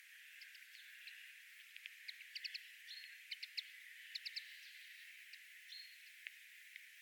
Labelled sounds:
Common Linnet (Linaria cannabina)
- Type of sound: call
- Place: Charchilla, Jura, Bourgogne-Franche-Comté, France
- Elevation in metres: 600
- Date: 2020-11-22 10:30